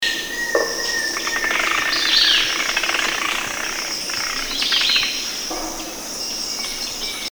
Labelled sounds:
Black-girdled Barbet (Capito dayi)
- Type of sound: song
- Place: Porto Velho, Rondônia, Brazil
- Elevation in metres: 160
- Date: 2015-11-08 07:00